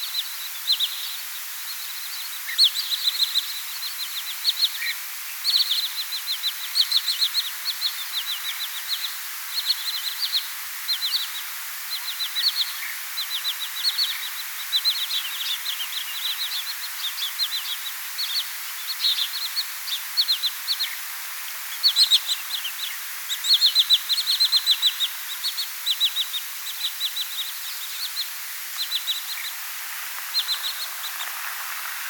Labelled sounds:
Wood Sandpiper (Tringa glareola)
- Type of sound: call